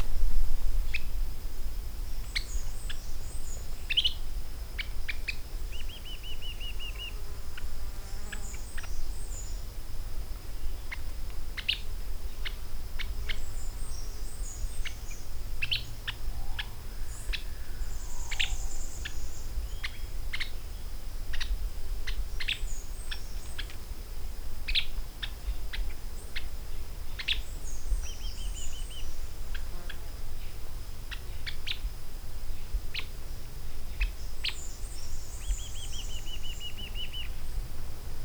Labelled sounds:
Western Fire-eye (Pyriglena maura)
- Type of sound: call
- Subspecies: pacifica
- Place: Distrito Metropolitano de Quito, Pichincha, Parroquia Nanegalito, Nueva Granada, Hacienda Los Yumbos, Ecuador
- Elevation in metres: 1600
- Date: 2023-10-01 08:51